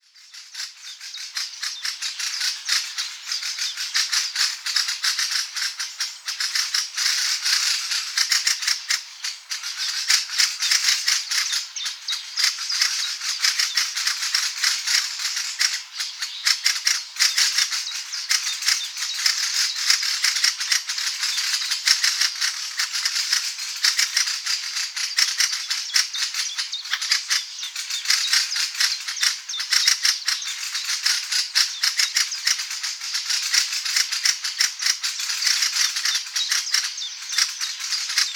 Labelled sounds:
Fieldfare (Turdus pilaris)
- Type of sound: call, song
- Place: Staupshaugen, Levanger, Nord-Trøndelag, Norway
- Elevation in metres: 20
- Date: 2015-06-14 07:00